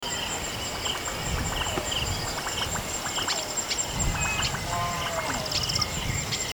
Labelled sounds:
Slender-tailed Nightjar (Caprimulgus clarus)
- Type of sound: call
- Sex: male
- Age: adult
- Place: Gembe Hills, Kenya
- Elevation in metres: 1200
- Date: 2020-03-08 18:00
- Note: Calls from a bird on the ground